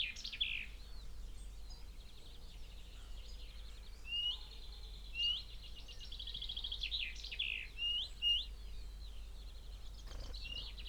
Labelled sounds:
Willow Warbler (Phylloscopus trochilus)